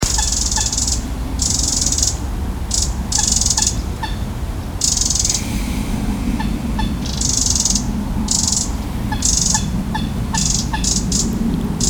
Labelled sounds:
Eurasian Wren (Troglodytes troglodytes)
- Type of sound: alarm call
- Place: Hungerford, West Berkshire, England, United Kingdom
- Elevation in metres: 100
- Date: 2019-10-15 11:30
- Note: in hedgerow on side of canal